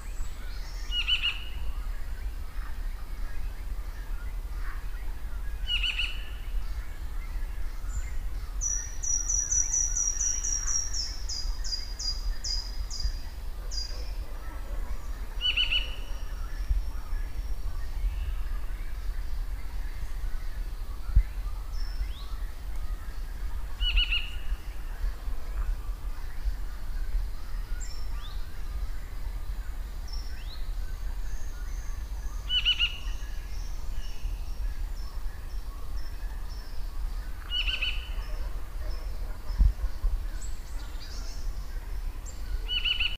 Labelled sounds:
Eurasian Golden Oriole (Oriolus oriolus)
- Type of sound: call